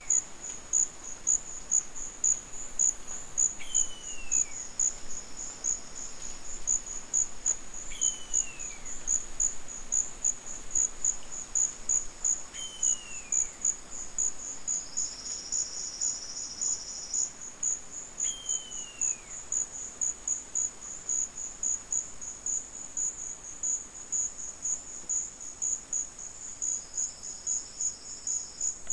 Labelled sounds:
Fulvous Antshrike (Frederickena fulva)
- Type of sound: call
- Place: Sinchichicta 2, Orellana, Ecuador
- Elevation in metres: 220
- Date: 2014-08-10 10:30